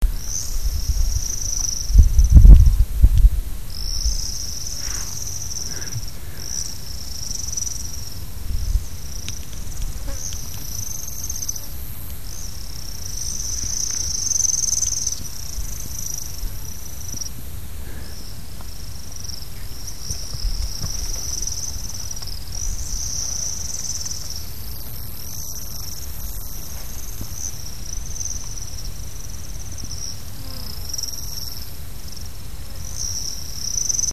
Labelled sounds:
White-tipped Swift (Aeronautes montivagus)
- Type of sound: Flight song of various individuals in flock
- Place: La Luchata, above Galan, Serrania de los Yariguies, Santander, Colombia
- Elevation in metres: 1800
- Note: Among recently presented evidence confirming presence of this species in Colombia. Ref: Donegan TM, Avendaño JE, Briceño ER & Huertas BC. 2007. Bird range extensions with taxonomic and ecological notes from Serranía de los Yariguíes, Colombia’s new National Park. Bulletin of the British Ornithologists' Club 127(3): 172-213